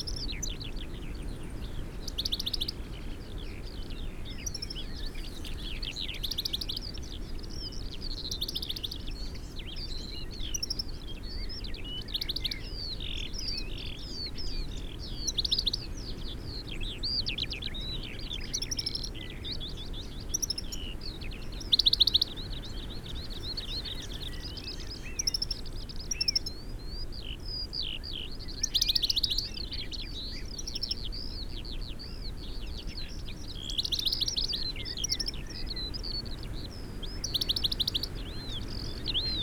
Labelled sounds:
European Goldfinch (Carduelis carduelis)